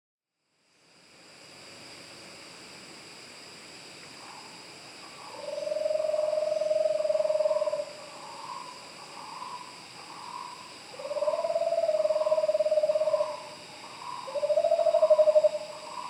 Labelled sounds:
Golden-whiskered Barbet (Psilopogon chrysopogon)
- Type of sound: call
- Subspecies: laetus
- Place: Fraser's Hill, Pahang, Malaysia
- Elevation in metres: 1200
- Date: 2019-09-12 10:30